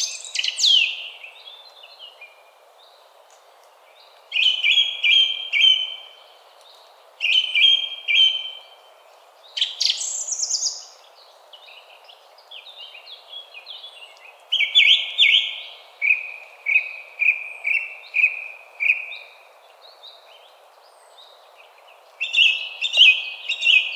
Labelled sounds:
Song Thrush (Turdus philomelos)
- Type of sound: song